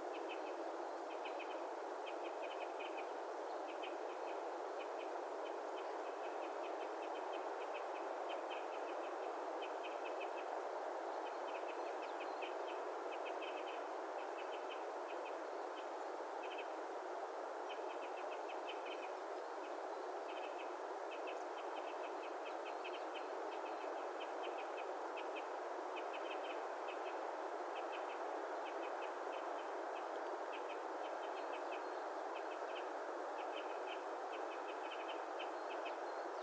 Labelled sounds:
Red Crossbill (Loxia curvirostra)
- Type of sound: call